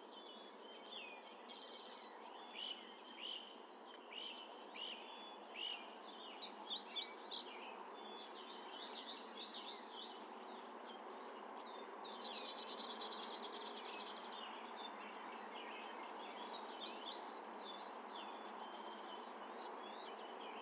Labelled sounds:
Prairie Warbler (Setophaga discolor)
- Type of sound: song